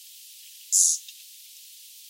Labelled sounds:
Amethyst-throated Sunangel (Heliangelus amethysticollis)
- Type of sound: call
- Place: Cotapata Trail (behind the petrol station), La Paz, Bolivia
- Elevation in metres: 3500
- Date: 2015-05-12 08:00